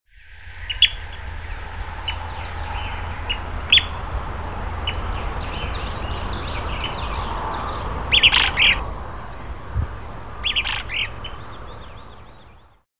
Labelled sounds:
Small-billed Elaenia (Elaenia parvirostris)
- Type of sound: song
- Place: Villa General Belgrano, Cordoba, Argentina
- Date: 2001-10-29